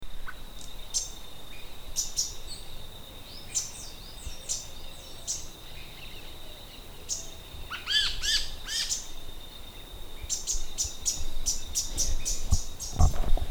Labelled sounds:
Creamy-bellied Thrush (Turdus amaurochalinus)
- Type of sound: call
- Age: juvenile
- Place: Três Lagoas, Três Lagoas, Mato Grosso do Sul, Brazil
- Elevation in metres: 320
- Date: 2012-06-28 06:00
- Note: FNJV 29378 - Casa da Floresta A.A